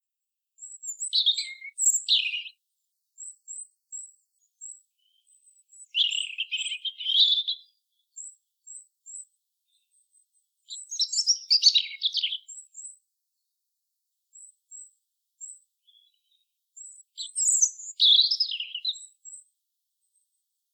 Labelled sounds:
European Robin (Erithacus rubecula)
- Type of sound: song
- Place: Borkenberge, Münsterland, Nordrhein-Westfalen, Germany
- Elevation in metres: 100
- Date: 2016-10-23 16:15